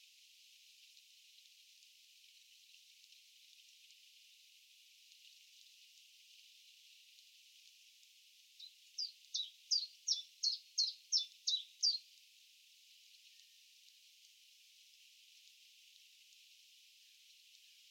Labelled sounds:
Common Chiffchaff (Phylloscopus collybita)
- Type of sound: song